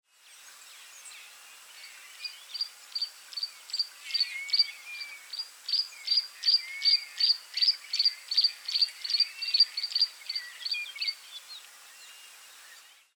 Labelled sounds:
Tawny-flanked Prinia (Prinia subflava)
- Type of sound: song
- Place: Queen Elizabeth National Park, Kasese, Western Region, Uganda
- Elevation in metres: 950
- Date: 2015-03-02 17:30